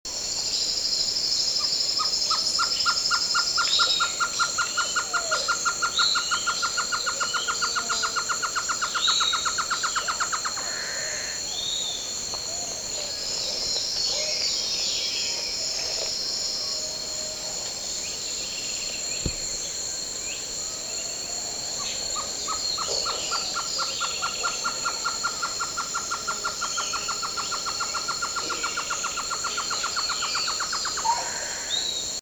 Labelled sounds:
Great Antshrike (Taraba major)
- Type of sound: song
- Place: Maloca Comunidad Guacamayo / Araracuara - Caquetá, CO, Colombia
- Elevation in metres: 120
- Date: 2022-02-12 07:00